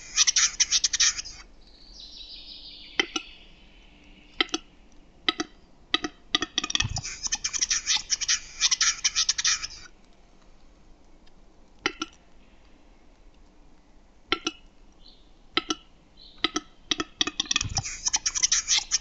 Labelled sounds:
Western Capercaillie (Tetrao urogallus)